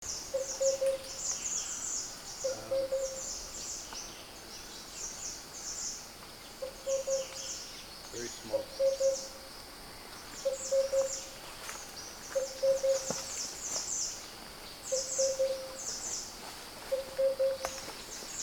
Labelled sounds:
Sunda Cuckoo (Cuculus lepidus)
- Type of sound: song
- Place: Mount Kinabalu, Sabah, Borneo, Malaysia
- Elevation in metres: 1580
- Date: 2010-03-20